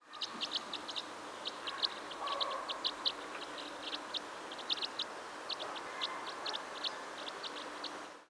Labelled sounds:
Red Crossbill (Loxia curvirostra)
- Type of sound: flight call
- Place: Tartu, Tartu City, Tartu maakond, Estonia
- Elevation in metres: 70
- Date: 2022-11-13 10:00
- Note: A flock of 7 birds overhead. Hpf